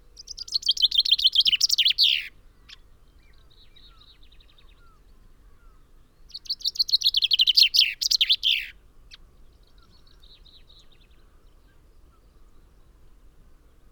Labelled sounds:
Common Chaffinch (Fringilla coelebs)